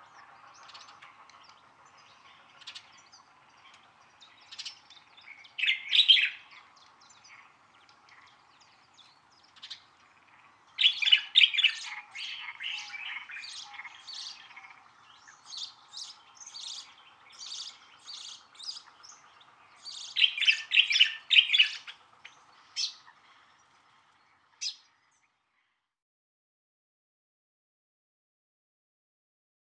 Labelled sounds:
Common Bulbul (Pycnonotus barbatus)
- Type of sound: song